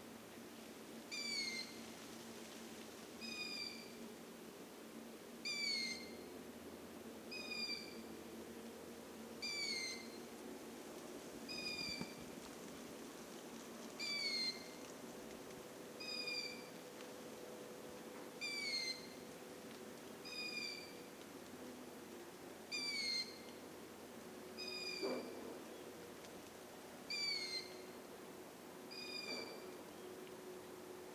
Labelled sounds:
Long-eared Owl (Asio otus)